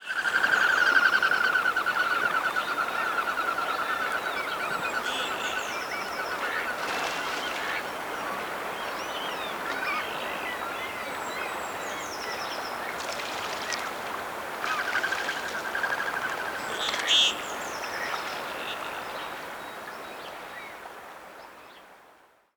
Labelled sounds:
Common Goldeneye (Bucephala clangula)
- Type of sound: song, display, wingbeats
- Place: Kallvik, Helsinki, Uusimaa, Finland
- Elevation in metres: 0
- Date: 2021-03-26 06:15